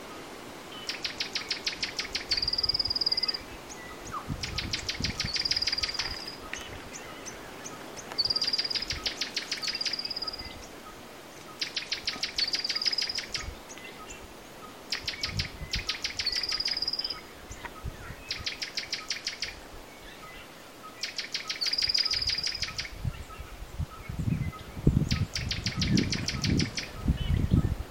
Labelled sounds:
Grey-backed Camaroptera (Camaroptera brevicaudata)
- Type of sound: call, song
- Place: Choma, Southern, Zambia
- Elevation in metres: 1400
- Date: 2015-02-11 08:00